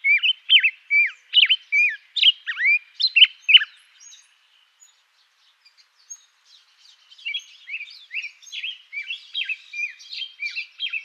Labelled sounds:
Black-headed Grosbeak (Pheucticus melanocephalus)